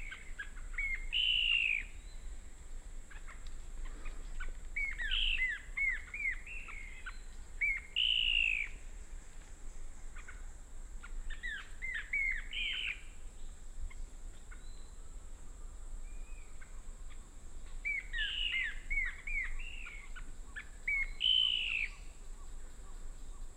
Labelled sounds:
Riparian Antbird (Cercomacroides fuscicauda)